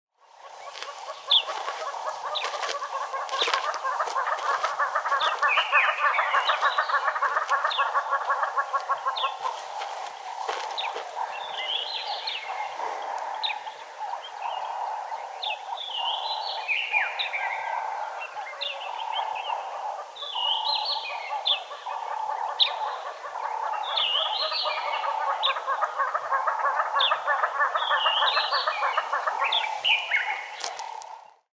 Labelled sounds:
Damara Red-billed Hornbill (Tockus damarensis)
- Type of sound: song
- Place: Omaruru area west, Namibia
- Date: 2016-11-11 6:30